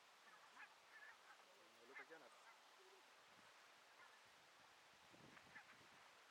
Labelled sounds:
Barnacle Goose (Branta leucopsis)
- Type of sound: flight call
- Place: Ytri Tunga Beach, Western Region, Iceland
- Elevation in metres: 0
- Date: 2016-09-11 09:30
- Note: Recording edited for clarity. Vocalizations from a small flock flying overhead, moving east